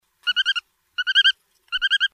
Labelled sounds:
Black-tailed Godwit (Limosa limosa)
- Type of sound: alarm call
- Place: Gmina Dąbrówka (near Kuligów), Wołomin County, Masovian Voivodeship, Poland
- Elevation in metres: 80
- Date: 2010-04-26 0:01